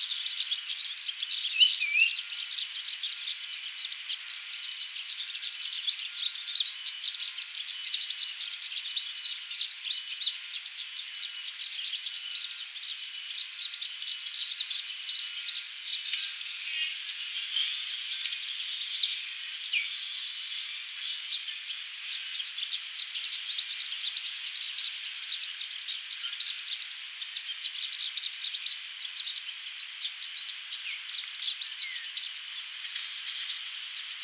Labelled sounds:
Olive-backed Sunbird (Cinnyris jugularis)
- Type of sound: song